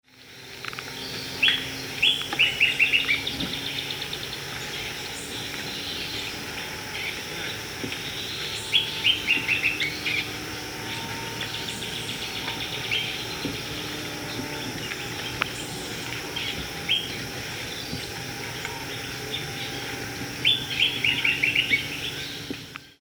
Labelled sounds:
Yellow Tyrannulet (Capsiempis flaveola)
- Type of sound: song
- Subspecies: magnirostris
- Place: Santo Domingo: 'Tinalandia', Ecuador
- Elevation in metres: 850
- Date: 1995-08-27 09:10